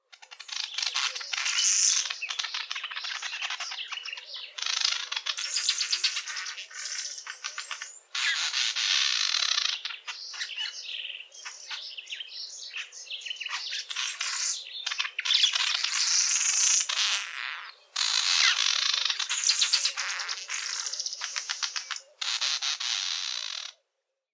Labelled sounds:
Southern Masked Weaver (Ploceus velatus)
- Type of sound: call
- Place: Maquassi Hills Local Municipality (near Witpoort), Southern DC, North West, South Africa
- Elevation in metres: 1400
- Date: 2021-07-31 08:30